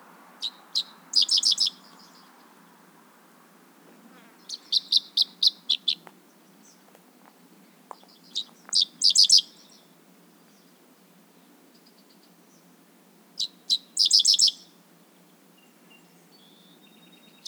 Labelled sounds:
Dickcissel (Spiza americana)
- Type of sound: song